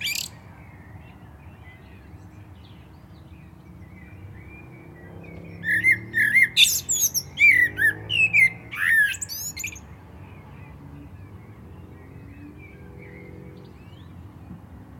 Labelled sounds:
Common Blackbird (Turdus merula)
- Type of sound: song